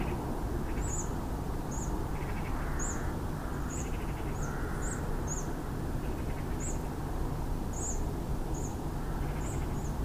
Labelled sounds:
Hawfinch (Coccothraustes coccothraustes)
- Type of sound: call
- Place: Hobro, Mariagerfjord Municipality, North Denmark Region, Denmark
- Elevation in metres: 20
- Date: 2022-08-10 06:46